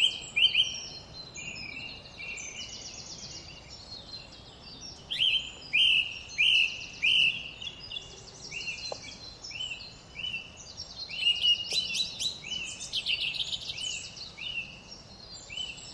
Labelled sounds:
Song Thrush (Turdus philomelos)
- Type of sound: song